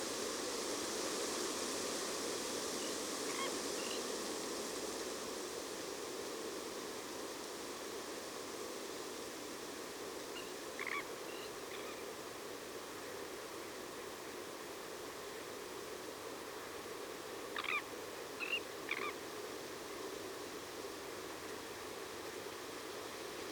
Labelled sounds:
Sandwich Tern (Thalasseus sandvicensis)
- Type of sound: flight call, nocturnal flight call
- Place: Tjele, Viborg Municipality, Central Denmark Region, Denmark
- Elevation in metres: 10
- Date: 2022-07-28 04:00